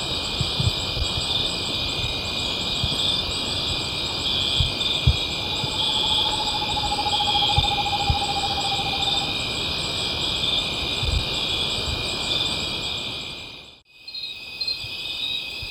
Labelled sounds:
Foothill Screech Owl (Megascops roraimae)
- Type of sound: song